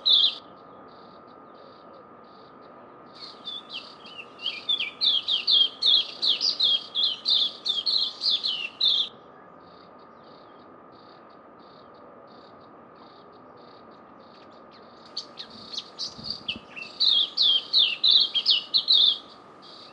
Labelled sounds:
Cape White-eye (Zosterops virens)
- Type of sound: song